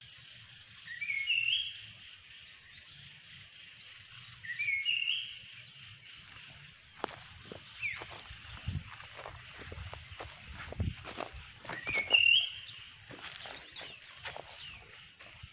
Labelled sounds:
Rüppell's Robin-Chat (Cossypha semirufa)
- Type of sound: song
- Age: adult
- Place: Loitokitok forest near the outward bound school, Kenya
- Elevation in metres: 1800
- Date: 2021-10-09 13:09
- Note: in riverine woodlands